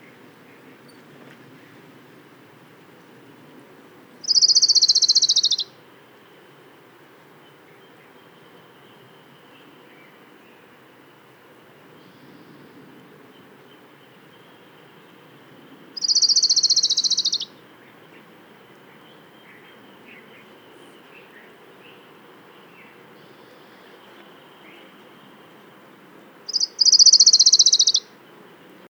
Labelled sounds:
Orange-crowned Warbler (Leiothlypis celata)
- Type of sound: song